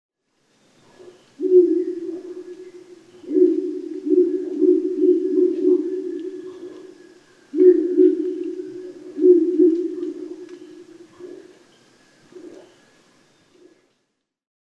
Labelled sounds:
Vermiculated Fishing Owl (Scotopelia bouvieri)
- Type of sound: song
- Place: Nyachisala Forest, Kakoma, Mwinilunga, Northwestern Province, Zambia
- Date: 2019-09-19 03:00